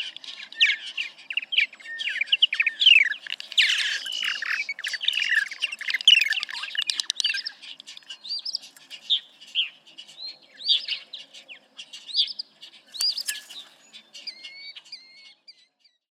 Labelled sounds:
Purple Martin (Progne subis)
- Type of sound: song